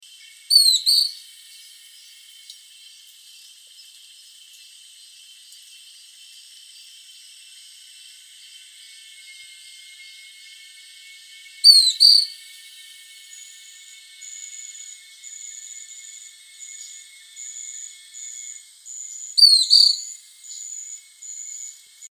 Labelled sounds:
Ruddy-tailed Flycatcher (Terenotriccus erythrurus)
- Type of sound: call
- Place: Junglaven Lodge, Amazonas, Venezuela
- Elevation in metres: 120
- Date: 2009-03-10